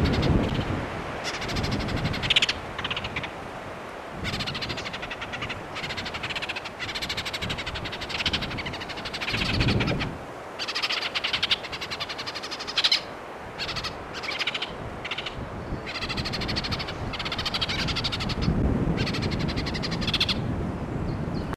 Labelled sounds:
Austral Blackbird (Curaeus curaeus)
- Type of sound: call